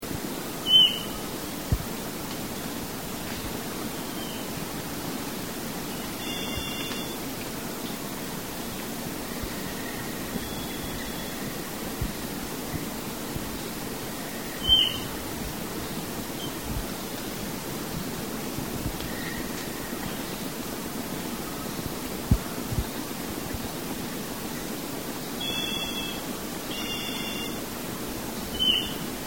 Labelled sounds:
Ochre-breasted Antpitta (Grallaricula flavirostris)
- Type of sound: song
- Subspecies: boliviana
- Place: Old rd Cochabamba - V. Tunari, Camp 3; Carrasco NP, Cochabamba, Bolivia
- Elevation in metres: 1500
- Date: 1996-07-17 6:35